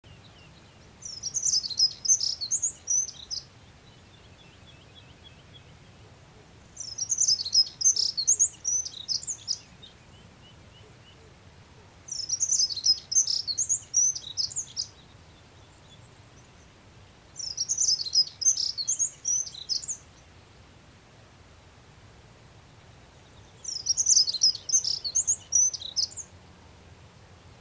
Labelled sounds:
Dunnock (Prunella modularis)
- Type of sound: song
- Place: Torre do Pinhão, Sabrosa, Vila Real, Portugal
- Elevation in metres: 750
- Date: 2018-04-14 09:00